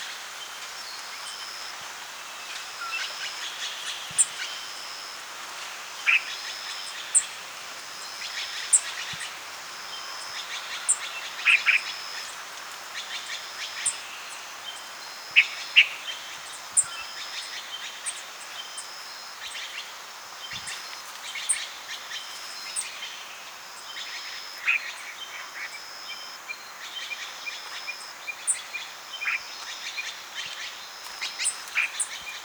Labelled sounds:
Black-faced Bunting (Emberiza spodocephala)
- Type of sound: call